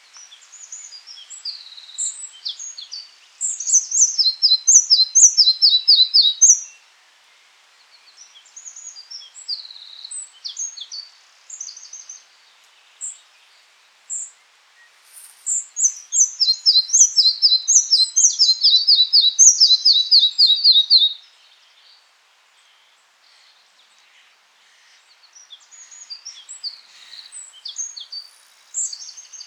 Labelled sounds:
Red-breasted Flycatcher (Ficedula parva)
- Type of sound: song